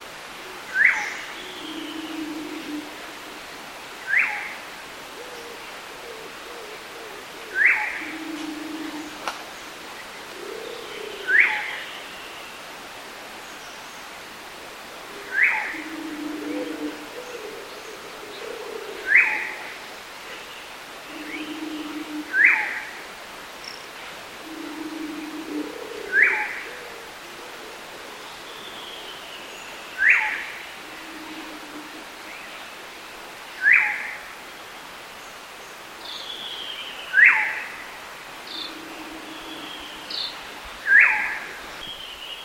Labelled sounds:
Wetar Oriole (Oriolus finschi)
- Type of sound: song
- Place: Wetar Island, Indonesia
- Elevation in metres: 190
- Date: 2014-10-11 12:00
- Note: This taxa considered a separate species, Wetar Oriole